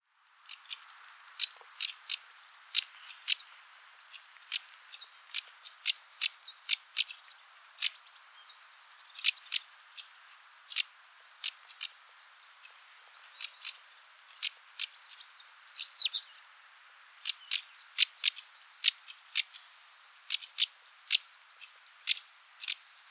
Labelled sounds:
European Stonechat (Saxicola rubicola)
- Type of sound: alarm call
- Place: Castelre, Baarle-Nassau, Noord-Brabant, Netherlands
- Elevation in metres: 20
- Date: 2017-09-24 11:00
- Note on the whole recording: highpas filter, noisereduction toegepast open terrein, met lage vergetatie alarmerend op hondje adult paartje